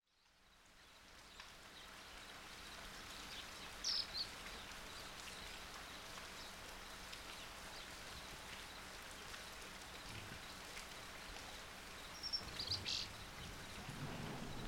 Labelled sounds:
Radde's Accentor (Prunella ocularis)
- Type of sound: song
- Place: Wadi Shees Park, United Arab Emirates
- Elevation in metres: 480
- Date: 2022-01-16 07:00
- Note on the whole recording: Song from bird in low tree; overwintering vagrant in small mountain park. Had been feeding on ground, then flew up into low tree in lawn to sing, despite rather grey, overcast morning. Two cuts taken in very rapid succession